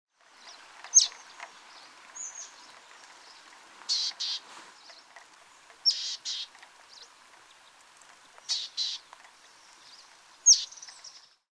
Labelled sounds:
Sichuan Tit (Poecile weigoldicus)
- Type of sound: call
- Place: Bei Zha Forest Reserve, Nangqian, Qinghai, China
- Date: 2019-07-14 08:00